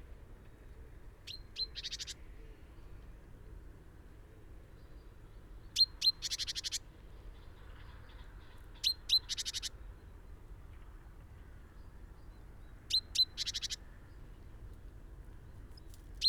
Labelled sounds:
Great Tit (Parus major)
- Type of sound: call